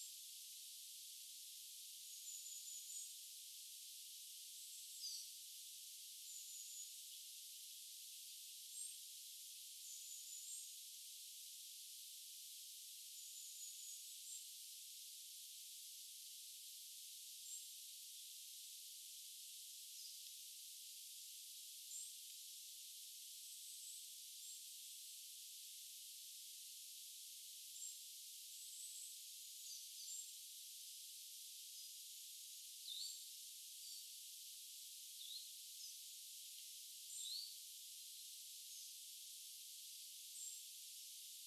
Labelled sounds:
Coal Tit (Periparus ater)